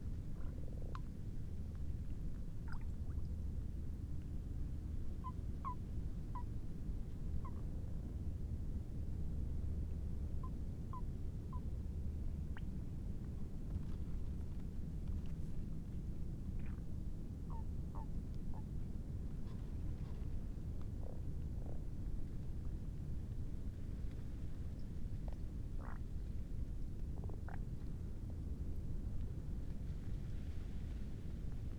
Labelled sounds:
Common Frog (Rana temporaria)
- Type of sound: advertisement call